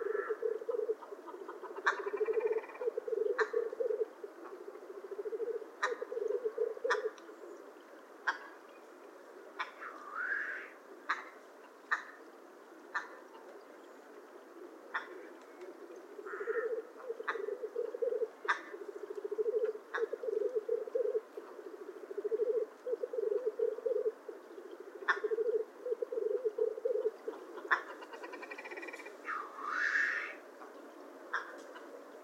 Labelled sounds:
Black Grouse (Lyrurus tetrix)